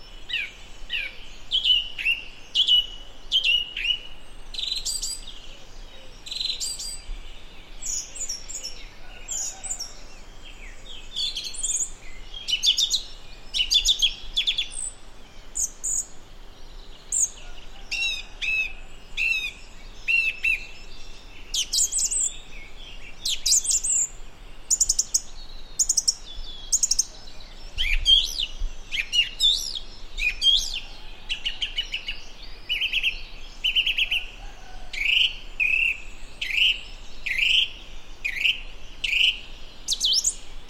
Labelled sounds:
Song Thrush (Turdus philomelos)
- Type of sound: song